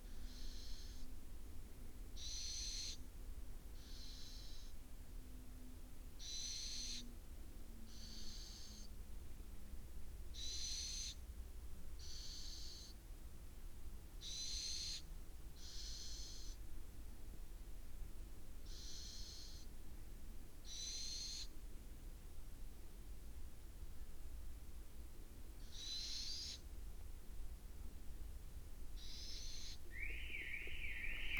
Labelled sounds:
Little Owl (Athene noctua)
- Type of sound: call